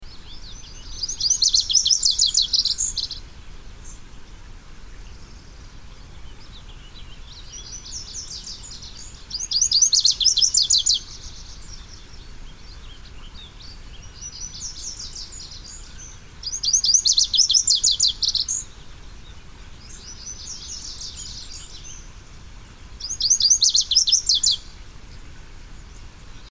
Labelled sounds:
Lazuli Bunting (Passerina amoena)
- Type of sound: song
- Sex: male
- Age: adult
- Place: Lincoln Meadow, Sierra County, California, United States
- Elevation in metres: 2100
- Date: 2014-06-11 06:19